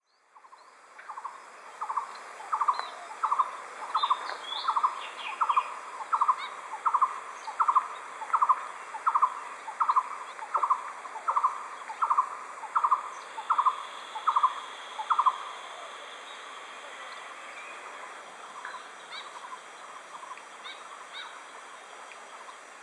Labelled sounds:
Blue-throated Barbet (Psilopogon asiaticus)
- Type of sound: song
- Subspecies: davisoni
- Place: Huay Laeng Royal Project, Wiang Kaen District, Chiang Rai, Thailand
- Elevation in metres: 975
- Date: 2023-05-21 15:16